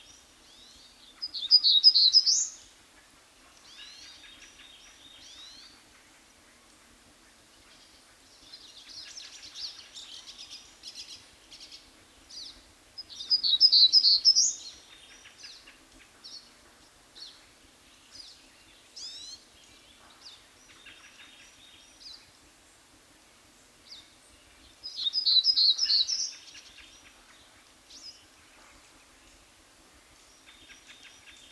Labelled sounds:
Black-throated Grey Warbler (Setophaga nigrescens)
- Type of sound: song